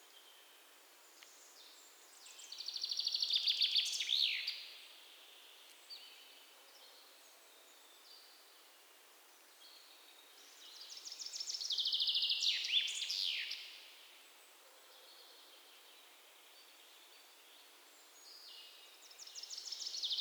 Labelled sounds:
Common Chaffinch (Fringilla coelebs)
- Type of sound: song